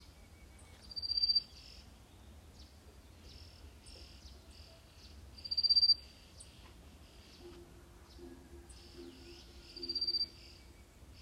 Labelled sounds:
Rufous-faced Warbler (Abroscopus albogularis)
- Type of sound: song
- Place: Licun, Guiyang, Guizhou, China
- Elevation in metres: 1200
- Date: 2022-03-11 7:55